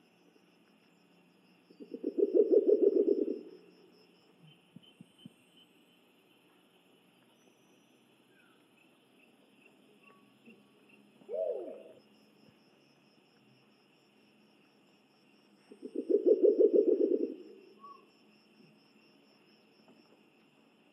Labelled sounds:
Black-banded Owl (Strix huhula)